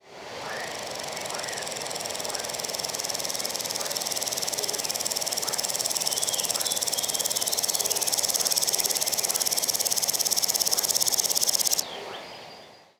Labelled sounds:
Woodland Grasshopper (Omocestus rufipes)
- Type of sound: song
- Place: Sceautres, Ardèche, Auvergne-Rhône-Alpes, France
- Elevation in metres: 480
- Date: 2021-06-06 14:45